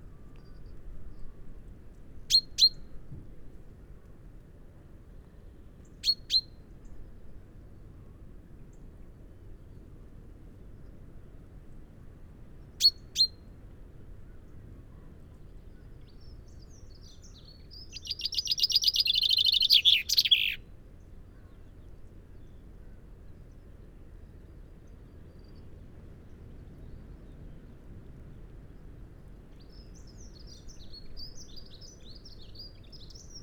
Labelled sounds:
Common Chaffinch (Fringilla coelebs)